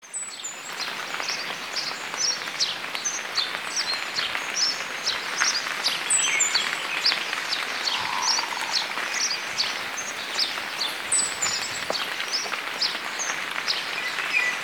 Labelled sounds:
House Sparrow (Passer domesticus)
- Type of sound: call, song
- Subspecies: rufidorsalis
- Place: Curepipe, Plaines Wilhems, Mauritius
- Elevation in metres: 600
- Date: 2014-11-18 10:00